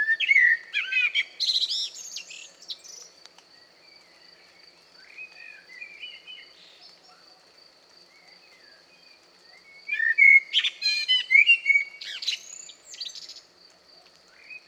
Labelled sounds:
Common Blackbird (Turdus merula)
- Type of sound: song